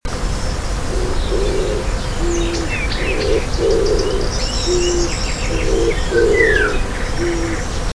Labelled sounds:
Oriental Turtle Dove (Streptopelia orientalis)
- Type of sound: song
- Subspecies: meena
- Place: Kazakhstan near Dzhabagly village, southern Kazakhstan province, Kazakhstan
- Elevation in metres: 1300
- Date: 2008-06-07 11:00